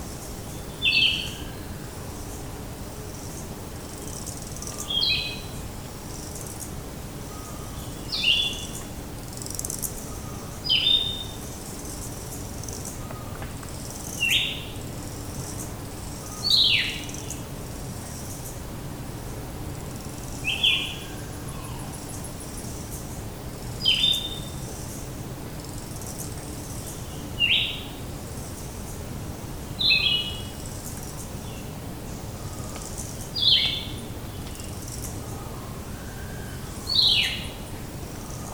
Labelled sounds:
Andean Solitaire (Myadestes ralloides)
- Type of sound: song